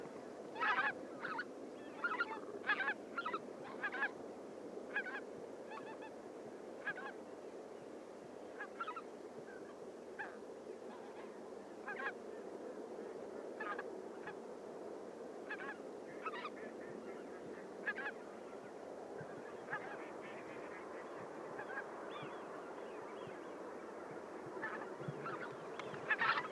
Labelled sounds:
Greater White-fronted Goose (Anser albifrons)
- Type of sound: flight call
- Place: North Slob, Wexford, County Wexford, Ireland
- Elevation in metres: 0
- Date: 2021-11-15 16:30